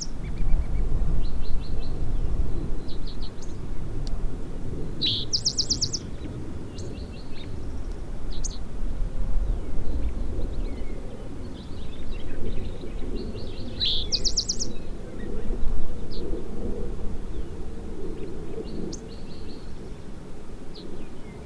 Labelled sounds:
Spotted Towhee (Pipilo maculatus)
- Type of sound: song